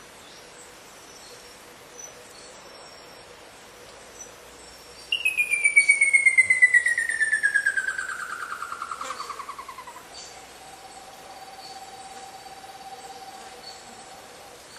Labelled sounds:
Slaty Bristlefront (Merulaxis ater)